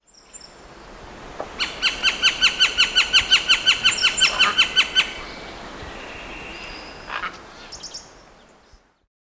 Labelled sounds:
Gila Woodpecker (Melanerpes uropygialis)
- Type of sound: song
- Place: Upper Cajón del Carrizo, San Pedro de la Cueva, Sonora, Mexico
- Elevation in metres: 600
- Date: 2022-07-25 07:36